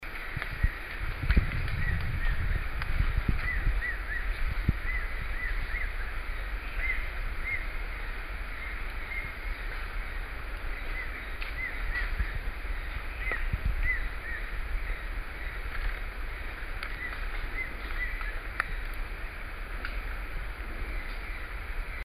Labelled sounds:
Ornate Hawk-Eagle (Spizaetus ornatus)
- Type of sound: flight call
- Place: Careiro, Amazonas, Brazil
- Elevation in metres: 40
- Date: 2012-11-01 08:30